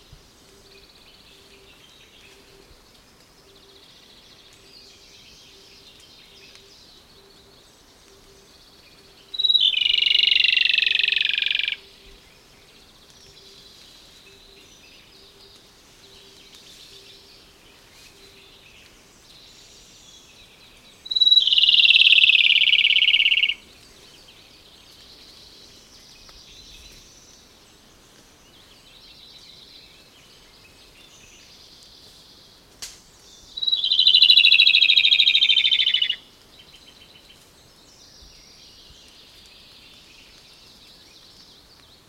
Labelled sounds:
Rufous-tailed Robin (Larvivora sibilans)
- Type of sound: song